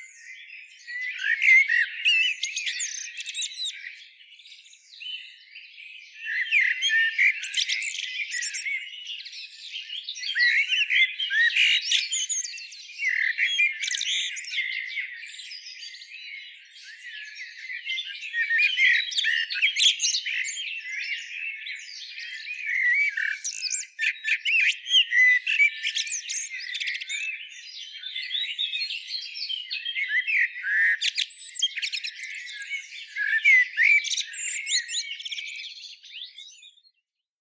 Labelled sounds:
Common Blackbird (Turdus merula)
- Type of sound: song